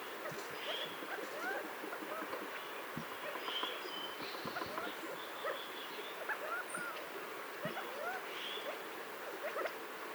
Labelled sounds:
California Quail (Callipepla californica)
- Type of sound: call